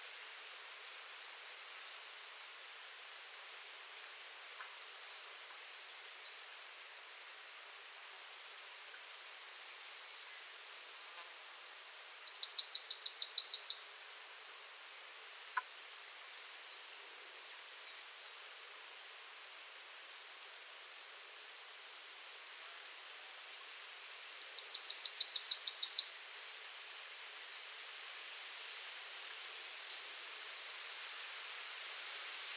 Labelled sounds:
Yellowhammer (Emberiza citrinella)
- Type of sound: song